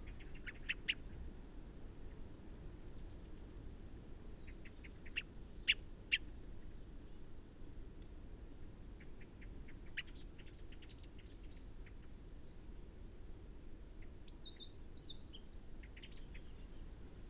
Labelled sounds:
Common Blackbird (Turdus merula)